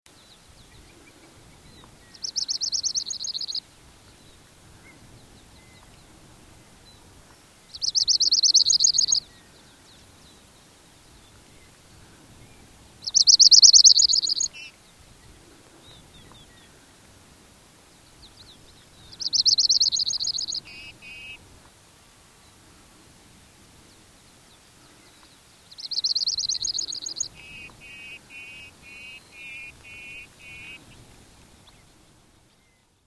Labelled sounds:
Ochre-breasted Pipit (Anthus nattereri)
- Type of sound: song
- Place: Parque Nacional Serra da Canastra, São Roque de Minas, MG, Brazil
- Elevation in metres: 1200
- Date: 2002-10-31 09:38
- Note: Upland grassland on the road to Casca d'Anta